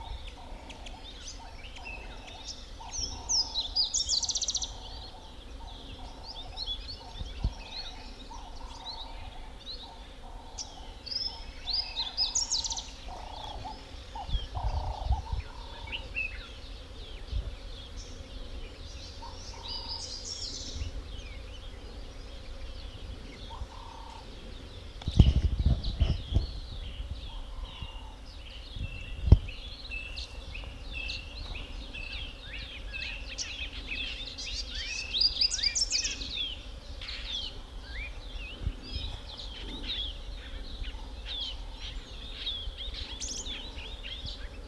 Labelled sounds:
White-bellied Sunbird (Cinnyris talatala)
- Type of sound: call
- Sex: male
- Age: adult
- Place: Holhoek lodge area, Paul Roux, Free State, South Africa
- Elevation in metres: 1700
- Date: 2023-11-16 12:00